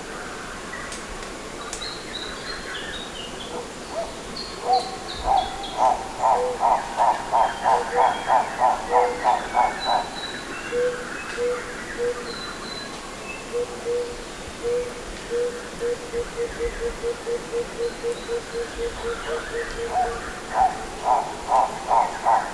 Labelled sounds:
Fischer's Turaco (Tauraco fischeri)
- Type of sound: song